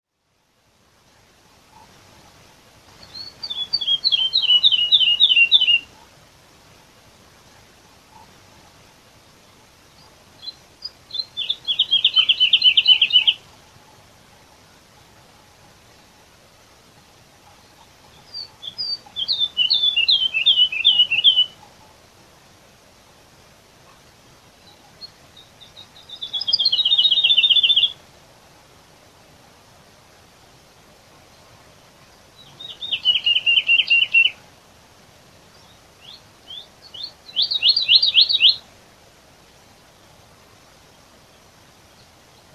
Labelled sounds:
Woodlark (Lullula arborea)
- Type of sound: song
- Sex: male
- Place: Kozi moghili, Strelcha, Pazardzhik Province, Bulgaria
- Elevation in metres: 650
- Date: 2016-02-22 15:21
- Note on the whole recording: The bird sings from a perch on a tree